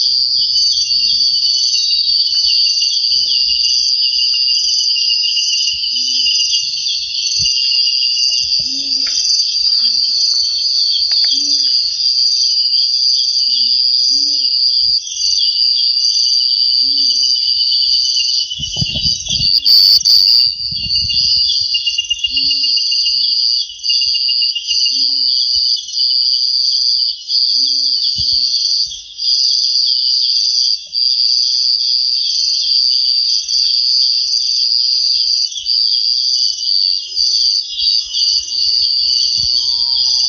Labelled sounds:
Rufous Fishing Owl (Scotopelia ussheri)
- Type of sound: call